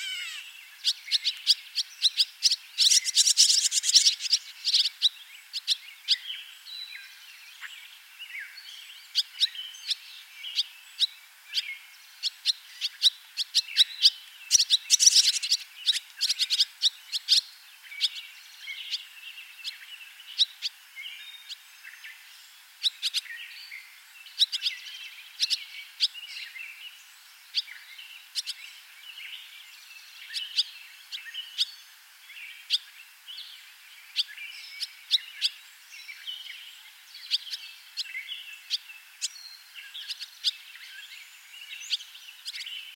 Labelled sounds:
Barn Swallow (Hirundo rustica)